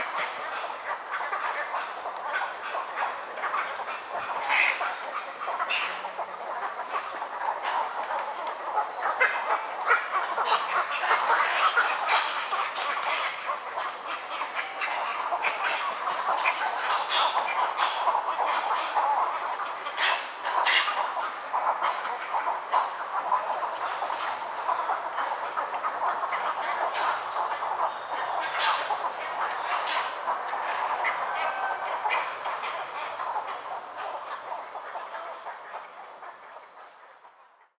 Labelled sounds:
Western Cattle Egret (Bubulcus ibis)